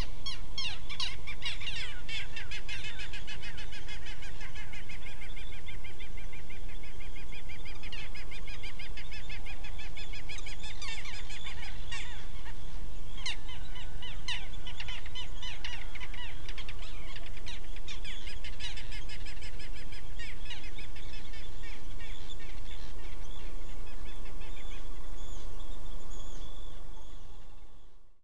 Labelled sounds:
Little Gull (Hydrocoloeus minutus)